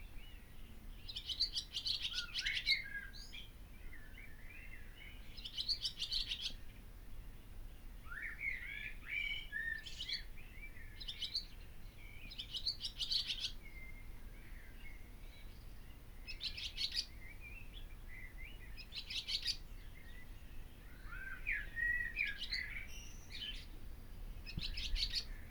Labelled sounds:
Barn Swallow (Hirundo rustica)
- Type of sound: song